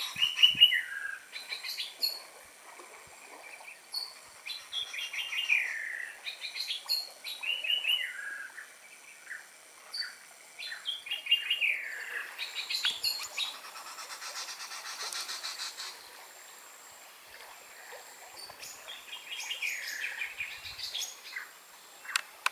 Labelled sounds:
Blue-grey Saltator (Saltator coerulescens)
- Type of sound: call